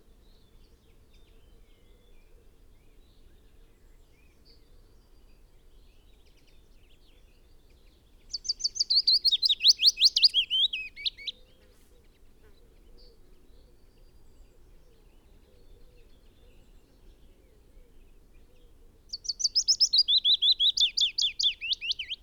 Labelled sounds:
Willow Warbler (Phylloscopus trochilus)